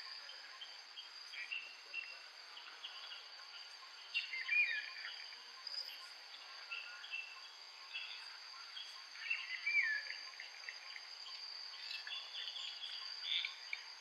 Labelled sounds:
Waller's Starling (Onychognathus walleri)